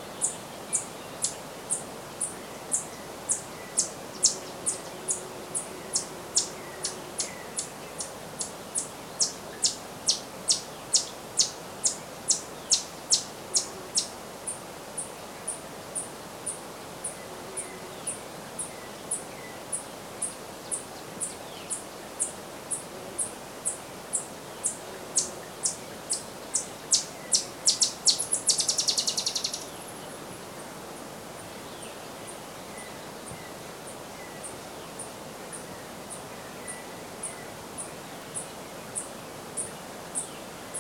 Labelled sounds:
Common Bush Tanager (Chlorospingus flavopectus)
- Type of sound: song